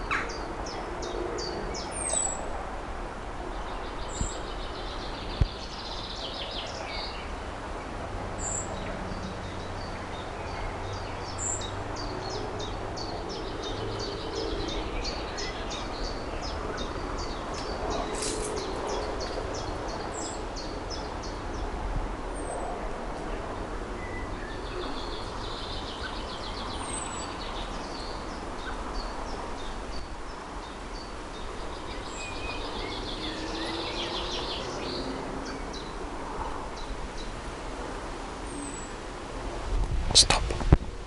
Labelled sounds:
Common Blackbird (Turdus merula)